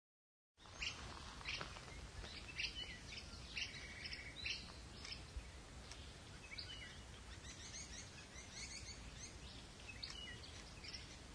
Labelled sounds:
Nutting's Flycatcher (Myiarchus nuttingi)
- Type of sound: song
- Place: Cihuatlán, Jalisco, Mexico
- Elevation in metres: 90
- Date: 2020-05-28 09:30